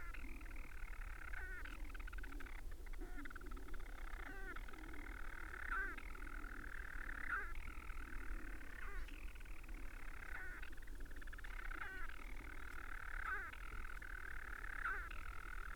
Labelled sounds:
European Storm Petrel (Hydrobates pelagicus)
- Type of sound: song